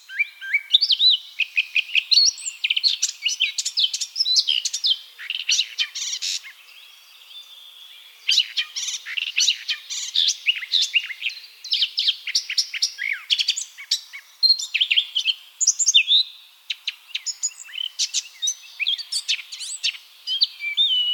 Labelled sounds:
Eurasian Blackcap (Sylvia atricapilla)